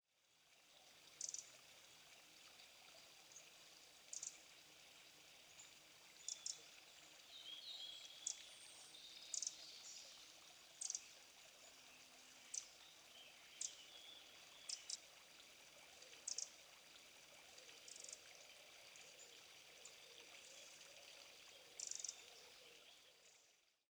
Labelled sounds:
Eurasian Wren (Troglodytes troglodytes)
- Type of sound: alarm call
- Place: Priorat (near Ulldemolins), Tarragona, Catalonia, Spain
- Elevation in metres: 550
- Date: 2024-03-16 09:25